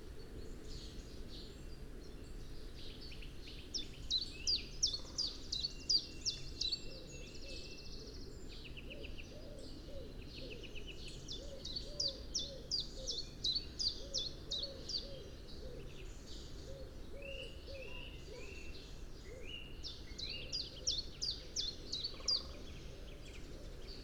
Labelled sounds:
Common Chiffchaff (Phylloscopus collybita)
- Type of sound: song